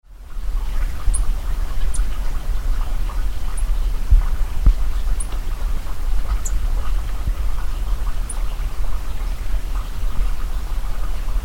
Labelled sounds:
Rufous-browed Hemispingus (Poospiza rufosuperciliaris)
- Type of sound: call
- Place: Pacoyan Property, Carpish Mountains, Peru
- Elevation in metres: 2800
- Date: 2009-10-24 16:45